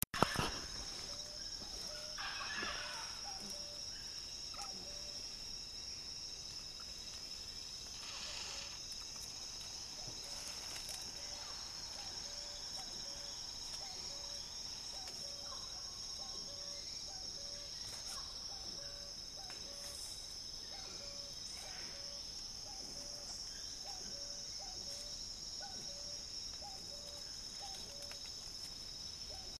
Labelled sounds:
Spix's Guan (Penelope jacquacu)
- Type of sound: song
- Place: Explorer's Inn, Tambopata, Peru
- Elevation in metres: 100